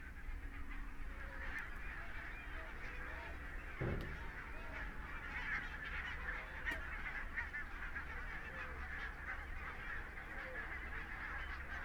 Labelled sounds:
Barnacle Goose (Branta leucopsis)
- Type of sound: call, flight call
- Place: Ruthwell, Dumfries and Galloway, Scotland, United Kingdom
- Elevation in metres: 10
- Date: 2022-02-02 08:01